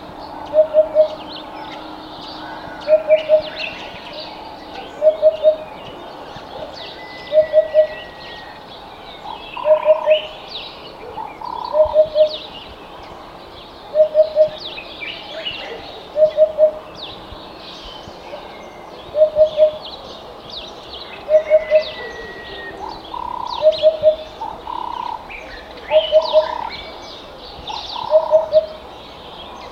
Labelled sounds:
African Hoopoe (Upupa africana)
- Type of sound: call